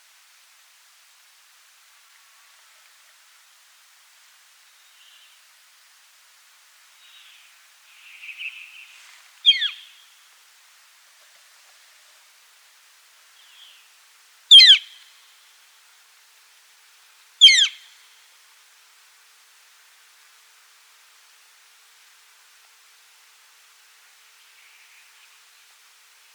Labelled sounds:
Grey Thrasher (Toxostoma cinereum)
- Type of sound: song